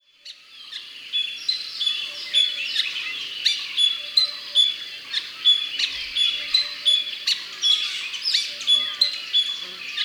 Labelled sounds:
Black Bulbul (Hypsipetes leucocephalus)
- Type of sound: call, song
- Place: Thikhong Substation, Thung Yai Naresuan Wildlife Sanctuary, Thailand
- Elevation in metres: 800
- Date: 2017-04-17 06:15
- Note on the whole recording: Individual vocalising from atop an exposed branch at dawn / Subspecies is either ambiens, concolor, or sinensis - all individuals appeared uniformly quite dark, so probably not the latter / Same bird as XC365204